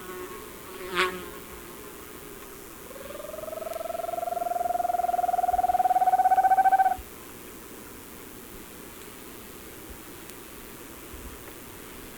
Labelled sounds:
Undulated Antpitta (Grallaria squamigera)
- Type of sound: song